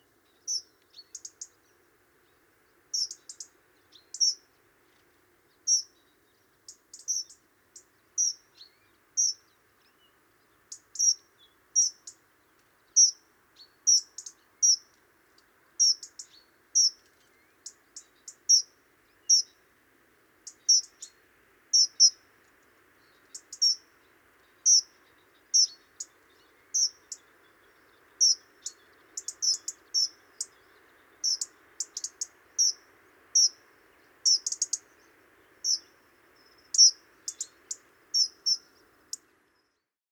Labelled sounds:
Dunnock (Prunella modularis)
- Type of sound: call